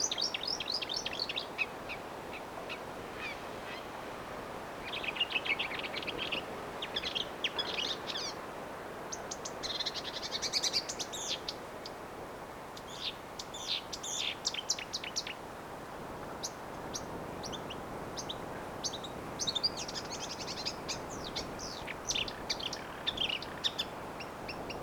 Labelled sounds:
Marsh Warbler (Acrocephalus palustris)
- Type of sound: song